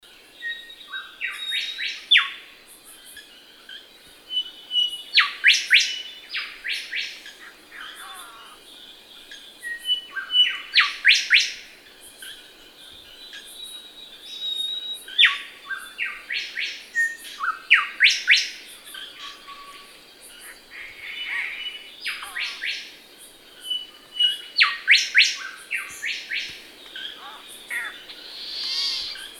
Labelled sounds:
Hooded Whistler (Pachycephala implicata)
- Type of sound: song
- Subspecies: implicata
- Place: Chupukama Ridge Guadalcanal 1470m, Solomon Islands
- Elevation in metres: 1470
- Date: 2015-09-14 05:45
- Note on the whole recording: Vocalisation whilst still dark. [Thanks to AMNH for allowing me to join their CEPF-funded expedition]